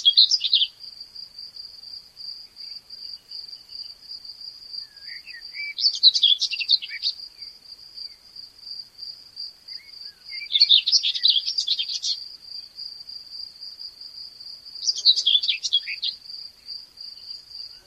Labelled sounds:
Common Whitethroat (Curruca communis)
- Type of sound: song